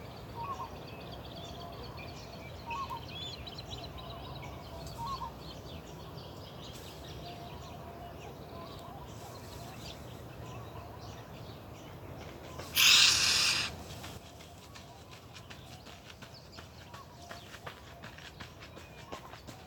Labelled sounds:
Great Bowerbird (Chlamydera nuchalis)
- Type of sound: call